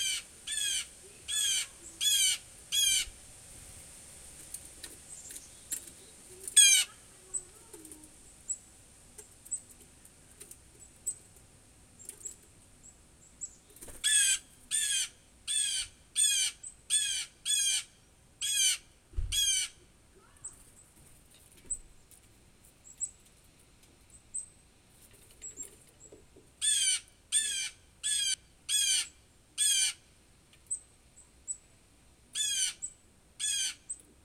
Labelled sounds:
Blue Jay (Cyanocitta cristata)